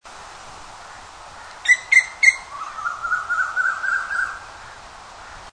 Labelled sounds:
Asian Koel (Eudynamys scolopaceus)
- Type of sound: call
- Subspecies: scolopaceus
- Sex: female, male
- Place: Nilaveli, Trincomalee, Eastern Province, Sri Lanka
- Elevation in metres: 10
- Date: 2016-07-22 10:30